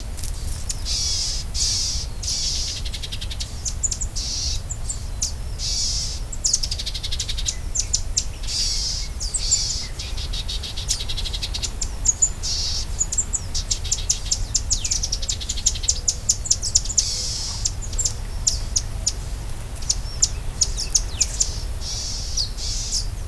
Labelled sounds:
Black-tailed Gnatcatcher (Polioptila melanura)
- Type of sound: alarm call, call
- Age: juvenile
- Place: Finisterra, Pima County, Arizona, United States
- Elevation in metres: 950
- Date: 2023-06-06 07:30
- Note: Trimmed and normalized. Birds appeared to be foraging in suburban habitat at the edge of a mixed thorn forest. Multiple birds fussing and possibly mobbing me. In the vicinity of a Verdin nest who actually kicked off the interaction